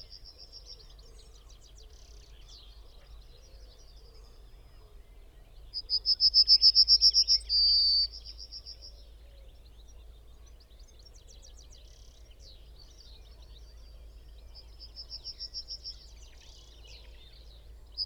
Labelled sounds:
Yellowhammer (Emberiza citrinella)
- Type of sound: song